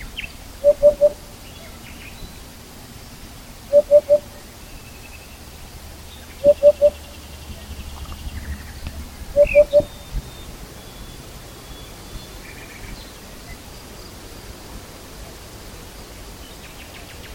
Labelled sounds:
Eurasian Hoopoe (Upupa epops)
- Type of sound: song